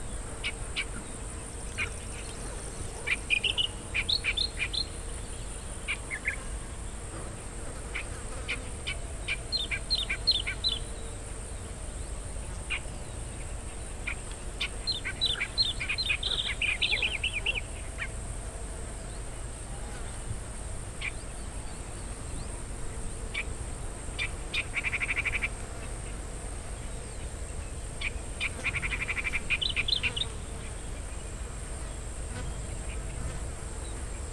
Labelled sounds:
Australian Reed Warbler (Acrocephalus australis)
- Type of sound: song
- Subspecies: sumbae
- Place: Numundo, West New Britain Province, Papua New Guinea
- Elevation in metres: 10
- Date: 2015-04-15 11:00
- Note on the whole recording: Habitat: grassland (farm); singing from tall perches on grass stalks